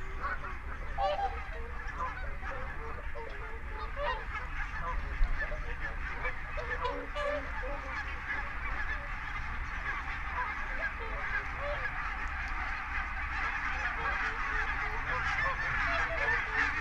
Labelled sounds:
Barnacle Goose (Branta leucopsis)